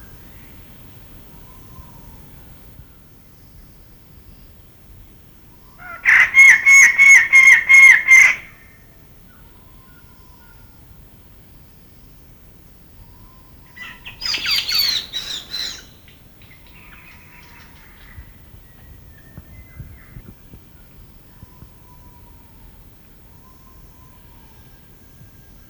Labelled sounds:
Standardwing (Semioptera wallacii)
- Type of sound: song